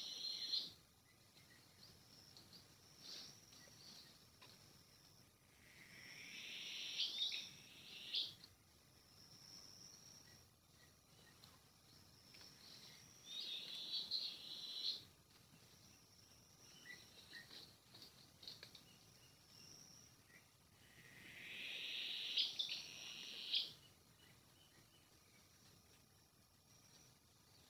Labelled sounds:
Yapacana Antbird (Aprositornis disjuncta)
- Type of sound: song
- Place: Sabanitas, Inirida, Guainia, Colombia
- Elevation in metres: 90
- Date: 2014-10-08 08:00